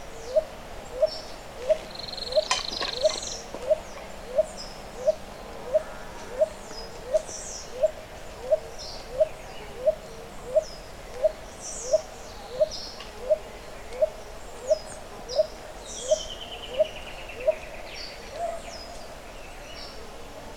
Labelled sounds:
Plain-breasted Ground Dove (Columbina minuta)
- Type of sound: song